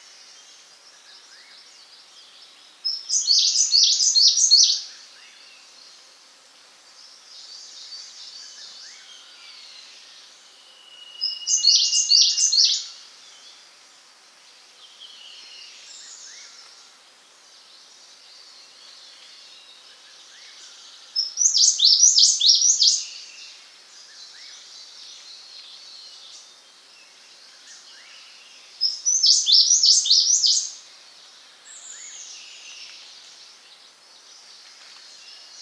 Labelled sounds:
Blyth's Leaf Warbler (Phylloscopus reguloides)
- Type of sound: song